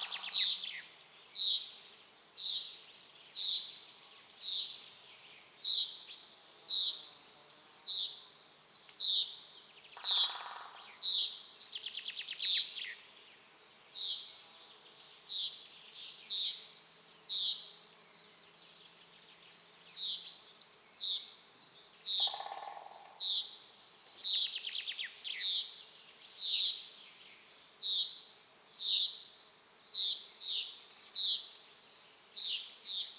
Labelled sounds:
Common Chaffinch (Fringilla coelebs)
- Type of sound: call